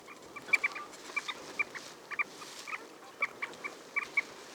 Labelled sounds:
Pallas's Sandgrouse (Syrrhaptes paradoxus)
- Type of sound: flight call
- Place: Zavkhan, Uvs, Mongolia
- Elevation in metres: 1100
- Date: 2022-09-06 07:30